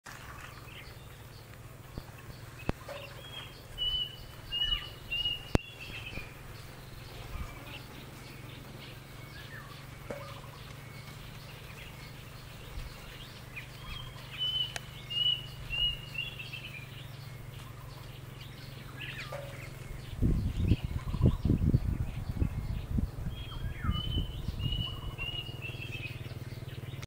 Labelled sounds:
Plaintive Cuckoo (Cacomantis merulinus)
- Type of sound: song
- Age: adult
- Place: Bestari Jaya, Selangor, Malaysia
- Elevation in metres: 10
- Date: 2021-03-14 13:00